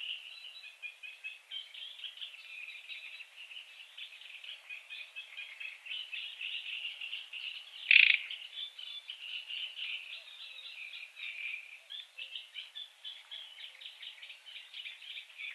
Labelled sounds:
Great Reed Warbler (Acrocephalus arundinaceus)